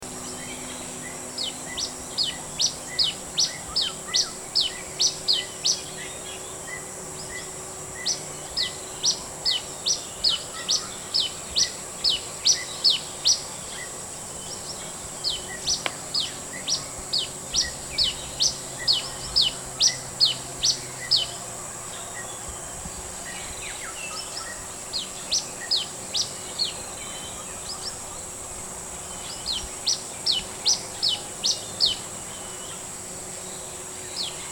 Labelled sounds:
Brown-throated Sunbird (Anthreptes malacensis)
- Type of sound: song
- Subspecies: bornensis
- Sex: male
- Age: adult
- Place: Kinabatangan District (near Kinabatangan), Bahagian Sandakan, Sabah, Malaysia
- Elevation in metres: 20
- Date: 2022-05-31 06:30